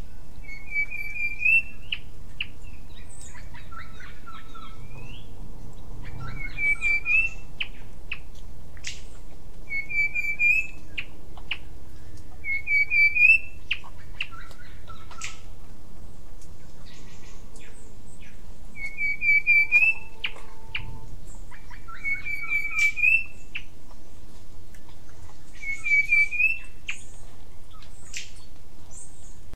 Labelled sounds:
Mountain Mouse-warbler (Origma robusta)